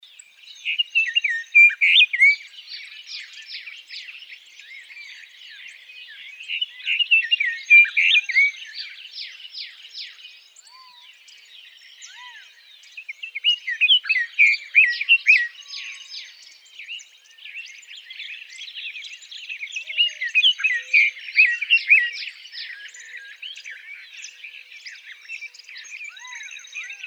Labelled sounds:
Scott's Oriole (Icterus parisorum)
- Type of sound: dawn song
- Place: State Line Road, Hidalgo County, New Mexico, United States
- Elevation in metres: 1200
- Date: 2015-06-10 04:42